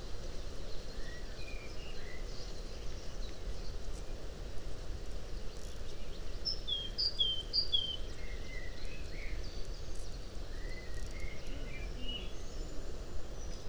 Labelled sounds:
Great Tit (Parus major)
- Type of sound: song